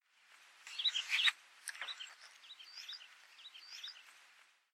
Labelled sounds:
Woodlark (Lullula arborea)
- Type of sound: flight call
- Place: Gänsbrunnen, Thal District, Canton of Solothurn, Switzerland
- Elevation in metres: 950
- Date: 2014-10-01 08:05